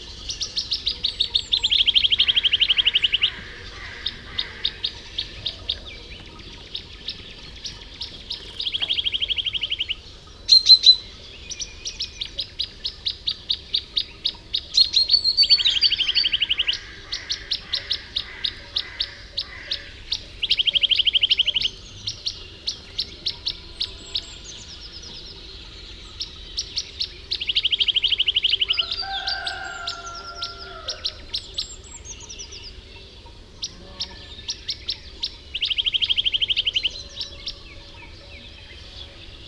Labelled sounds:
Western Rock Nuthatch (Sitta neumayer)